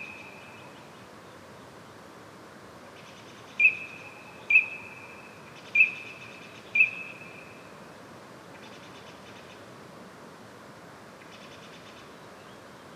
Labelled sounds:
Eurasian Teal (Anas crecca)
- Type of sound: call